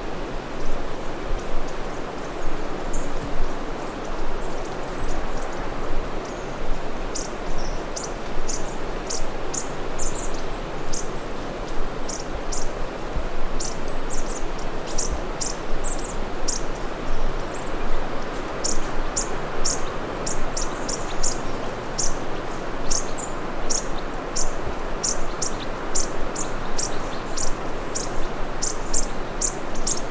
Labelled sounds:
American Bushtit (Psaltriparus minimus)